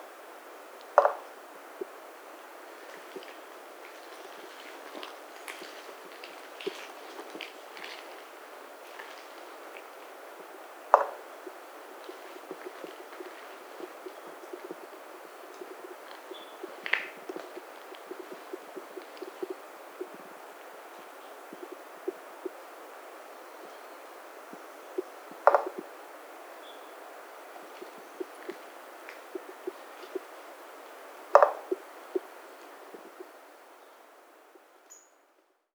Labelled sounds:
Crimson-bellied Woodpecker (Campephilus haematogaster)
- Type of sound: drumming
- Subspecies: splendens
- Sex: male
- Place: Pichincha: ridge between Río Mindo and Río Nambillo, 3 km SE Mindo, Ecuador
- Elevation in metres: 1600
- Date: 2023-01-07 08:00